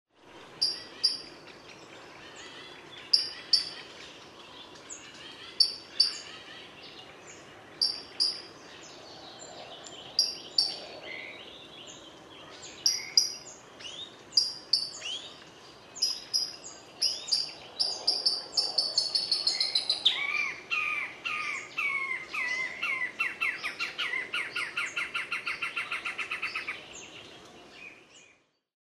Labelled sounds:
Green Malkoha (Ceuthmochares australis)
- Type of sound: song
- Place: St Lucia area, Kwazulu-Natal, South Africa
- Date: 2014-11-02 08:00